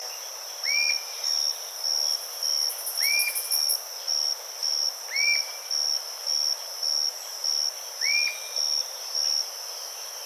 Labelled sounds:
Coppery-chested Jacamar (Galbula pastazae)
- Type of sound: call
- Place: Napo: V.Sumaco: 1 km S "Wild Sumaco Lodge", Ecuador
- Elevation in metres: 1500
- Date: 2017-10-19 17:00